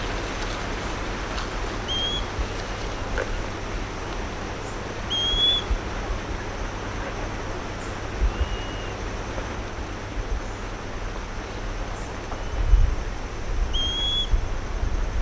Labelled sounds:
Eastern Wood Pewee (Contopus virens)
- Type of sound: call
- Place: Bilsa Research Station, Ecuador
- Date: 2002-09-08 12:00
- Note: Certainty: 80%. Perch height 4 m. Distance to mike: 8 m. three calls from bird at roadside. Habitat: Evergreen foothill forest. Ref: EC05A320